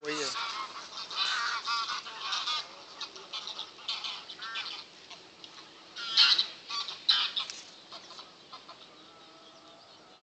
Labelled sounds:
Greylag Goose (Anser anser)
- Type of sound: flight call
- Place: Shreenagar Rural, Bharatpur, Rajasthan, India
- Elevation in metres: 180
- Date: 2016-02-12 10:30